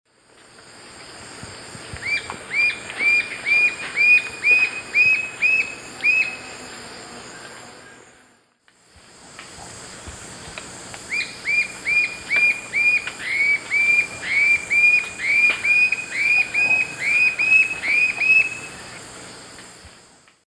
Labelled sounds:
Purplish Jacamar (Galbula chalcothorax)
- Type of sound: call
- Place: Sucumbíos: 'La Selva Jungle Lodge', n bank Río Napo, Ecuador
- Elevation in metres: 220
- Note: Moore et al. 2013: Bird Sounds of Ecuador DVD. Before and after playback